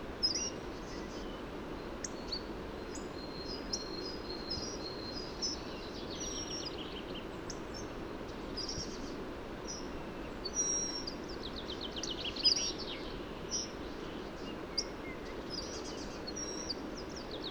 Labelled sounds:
Hawfinch (Coccothraustes coccothraustes)